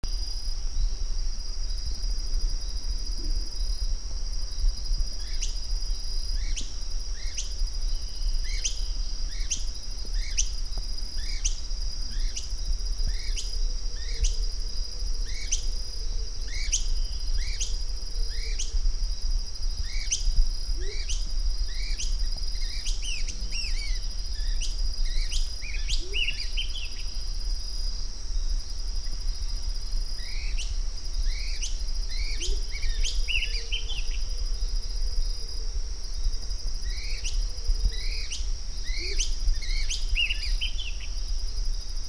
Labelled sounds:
Baird's Flycatcher (Myiodynastes bairdii)
- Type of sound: dawn song
- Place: Quebrada Negrahuasi, Zona Reservada Laquipampa, Ferrenafe, Lambayeque, Peru
- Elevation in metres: 590
- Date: 2006-02-13 6:15
- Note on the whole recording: very first song at dawn